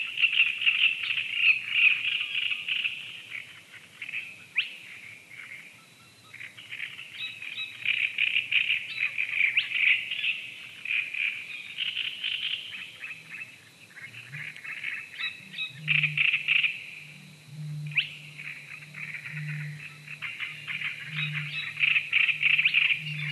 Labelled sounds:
Great Reed Warbler (Acrocephalus arundinaceus)
- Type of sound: song